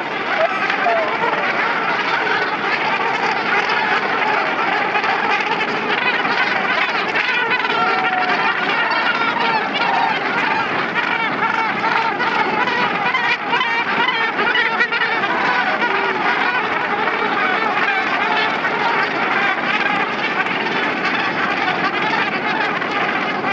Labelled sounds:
Cape Gannet (Morus capensis)
- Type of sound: colony with thousands calling